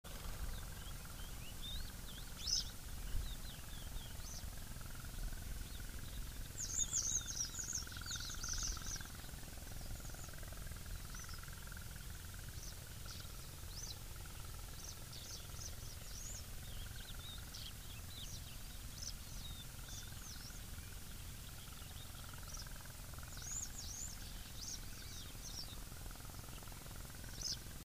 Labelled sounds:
Western Yellow Wagtail (Motacilla flava)
- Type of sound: call, flight call
- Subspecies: iberiae
- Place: salinas de bonanza, sanlúcar de barrameda, cádiz, andalucía, Spain
- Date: 2016-06-18